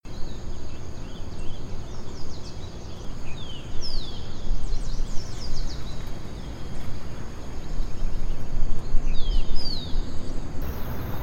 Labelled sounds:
Rufous-collared Sparrow (Zonotrichia capensis)
- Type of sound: song
- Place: Costa del Este, near Panama City, Panama
- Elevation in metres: 0
- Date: 2018-07-02 05:51
- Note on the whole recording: Presumably the same individual that sang from this same location at this time of year last year (XC381404). As reported then, this bird is hundreds of km from its normal range. It sang on July 8 and 9, 2017 (XC381404) and for a few mornings in 2018 (recorded here), but not in 2019. Both years, it sang for only a minute or two just before first light, and then not again for the rest of the day, which is also usual for this species. Uploaded to XC both years not for the quality of the recordings, but to document these interesting behaviors (out of normal range for a few days for 2 years, singing so little and only at dawn). Recorded from the balcony of our condo